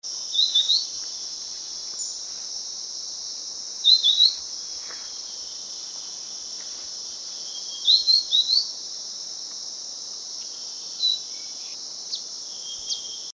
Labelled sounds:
Grey-headed Canary-flycatcher (Culicicapa ceylonensis)
- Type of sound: song
- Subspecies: calochrysea
- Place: Bhutan Narphung, Trashigang, Bhutan
- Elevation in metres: 2100
- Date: 2012-11-21 13:30